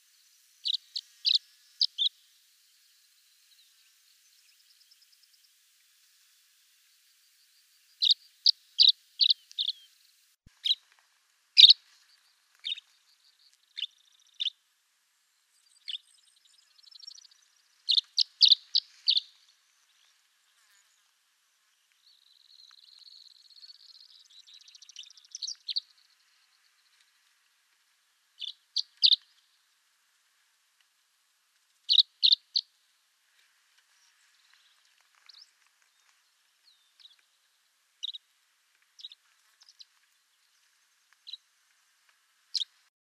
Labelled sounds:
Tree Swallow (Tachycineta bicolor)
- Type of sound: flight call